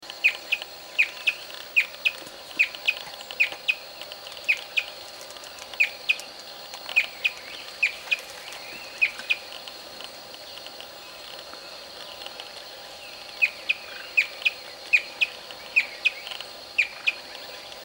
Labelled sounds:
Marsh Antwren (Formicivora acutirostris)
- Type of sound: song
- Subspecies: paludicola
- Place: Salesópolis, São Paulo, Brazil
- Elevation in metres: 850
- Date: 2014-09-11 09:00